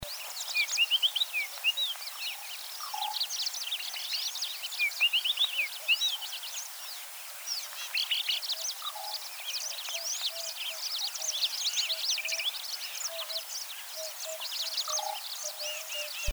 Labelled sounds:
White-browed Scrub Robin (Cercotrichas leucophrys)
- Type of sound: call
- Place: Ikoma, Mara, Tanzania
- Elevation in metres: 1400
- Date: 2011-11-16 08:11
- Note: Habitat: savannah with scattered bushes